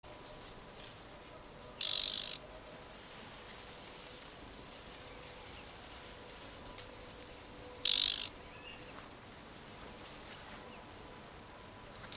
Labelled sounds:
Paddyfield Warbler (Acrocephalus agricola)
- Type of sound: alarm call
- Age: adult
- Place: Novoe Arlanovo, Yalchiksky District, Chuvashia Republic, Russian Federation
- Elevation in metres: 120
- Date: 2023-07-23 05:00